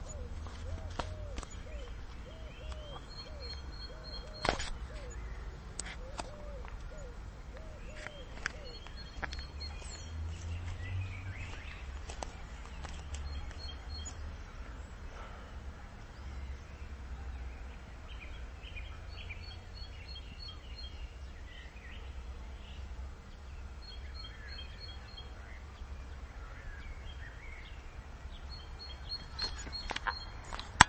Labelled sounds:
Great Tit (Parus major)
- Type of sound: song
- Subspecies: major
- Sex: male
- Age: adult
- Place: Gmina Kęty (near Kęty), Powiat oświęcimski, Małopolskie, Poland
- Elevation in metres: 280
- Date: 2021-05-26 19:10